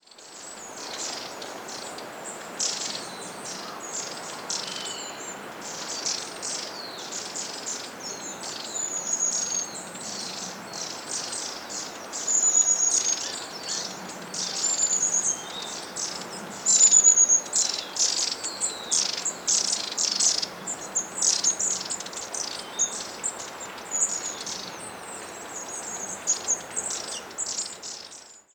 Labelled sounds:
Long-tailed Tit (Aegithalos caudatus)
- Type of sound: call
- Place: Uutela, Helsinki, Uusimaa, Finland
- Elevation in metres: 10
- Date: 2021-10-08 11:20